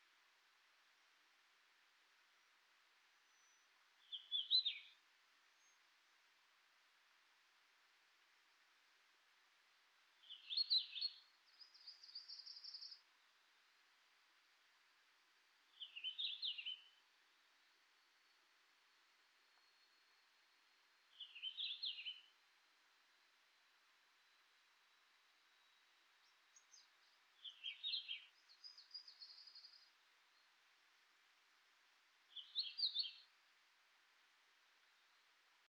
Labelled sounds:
Bianchi's Warbler (Phylloscopus valentini)
- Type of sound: song